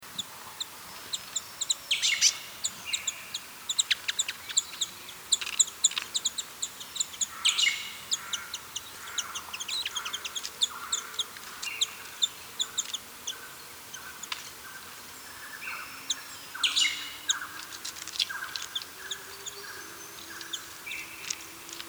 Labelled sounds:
Strong-billed Honeyeater (Melithreptus validirostris)
- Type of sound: call
- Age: adult
- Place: Sheffield, Kentish Council, Tasmania, Australia
- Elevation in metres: 340
- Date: 2020-06-24 09:30
- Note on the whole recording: Crescent honeyeater loud and obvious in recording